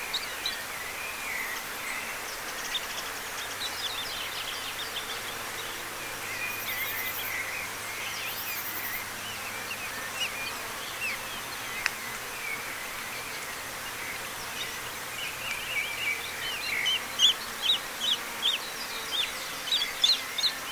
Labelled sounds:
Biscutate Swift (Streptoprocne biscutata)
- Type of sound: flight call